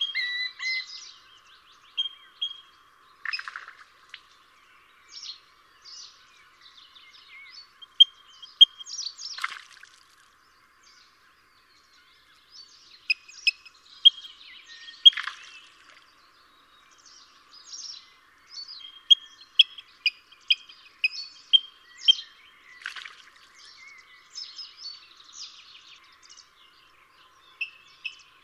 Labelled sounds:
Little Grebe (Tachybaptus ruficollis)
- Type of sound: alarm call